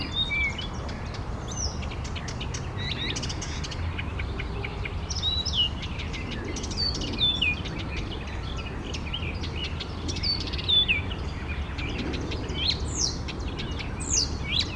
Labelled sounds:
Blyth's Reed Warbler (Acrocephalus dumetorum)
- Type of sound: song